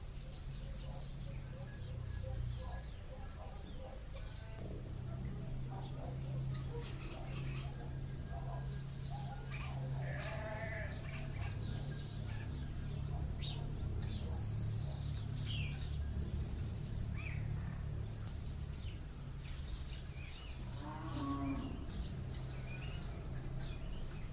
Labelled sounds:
Spotless Starling (Sturnus unicolor)